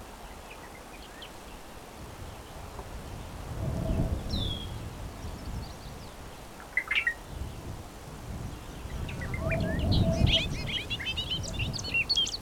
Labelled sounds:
Bobolink (Dolichonyx oryzivorus)
- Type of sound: song